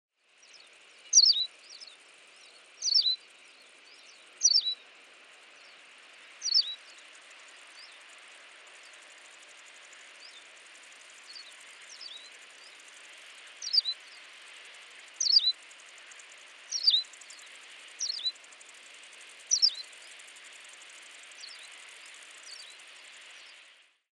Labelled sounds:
Berthelot's Pipit (Anthus berthelotii)
- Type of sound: song
- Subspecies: berthelotii
- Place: Ponta de Sao Lourenco, Madeira, Portugal
- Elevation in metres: 80
- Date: 2017-06-06 11:00